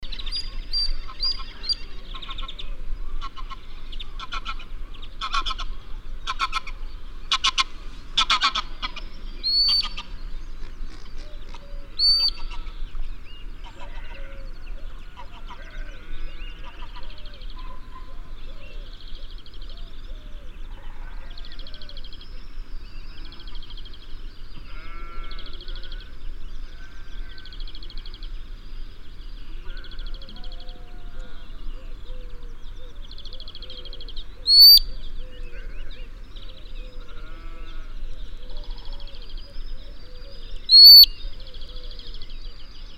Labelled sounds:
Common Sandpiper (Actitis hypoleucos)
- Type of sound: call, song
- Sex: female, male
- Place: Dervaig, Argyll and Bute, Scotland, United Kingdom
- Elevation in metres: 0
- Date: 2008-04-21 07:18